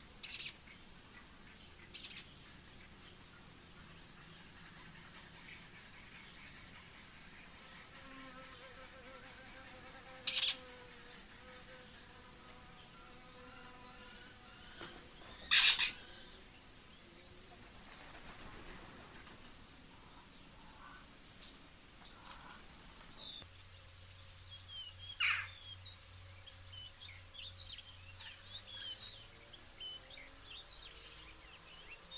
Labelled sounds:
Lesser Kestrel (Falco naumanni)